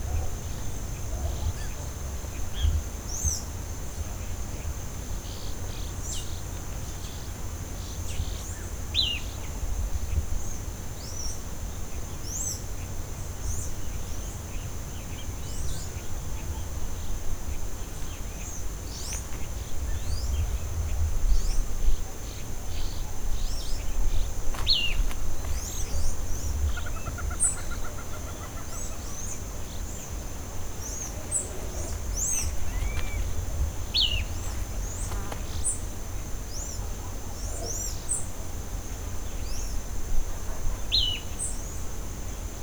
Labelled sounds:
Small-billed Elaenia (Elaenia parvirostris)
- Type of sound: call